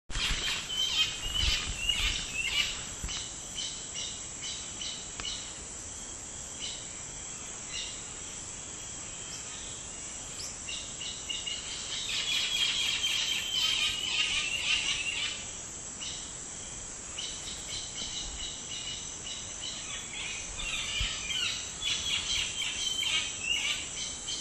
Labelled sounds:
Red-fan Parrot (Deroptyus accipitrinus)
- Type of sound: call, song
- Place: Datem del Marañón Province, Loreto, Peru
- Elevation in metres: 222
- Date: 2011-04-07 10:00